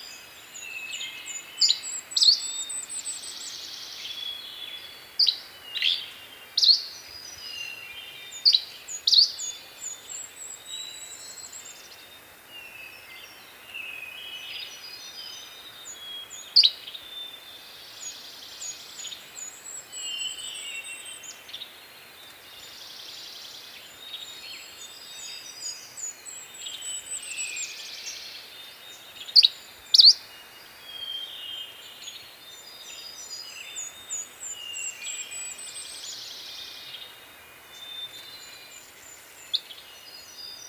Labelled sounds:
American Dusky Flycatcher (Empidonax oberholseri)